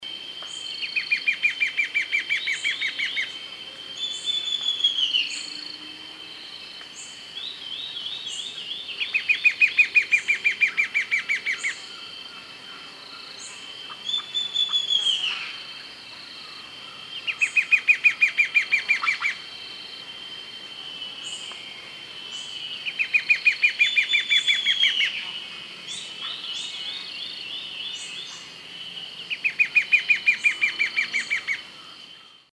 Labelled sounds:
White-flanked Antwren (Myrmotherula axillaris)
- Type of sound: song
- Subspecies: axillaris
- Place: Alta Floresta, Mato Grosso. Near Hotel Floresta Amazônica, Brazil
- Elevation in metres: 300
- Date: 2000-09-11 07:08